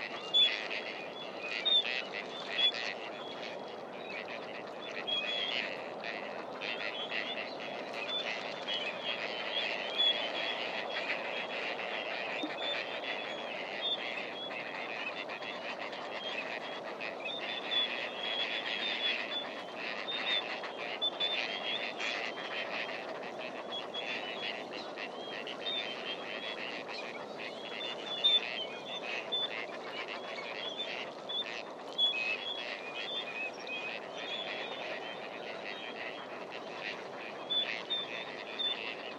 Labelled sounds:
Gadwall (Mareca strepera)
- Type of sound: Courtship: female quacks and male high pitched whistles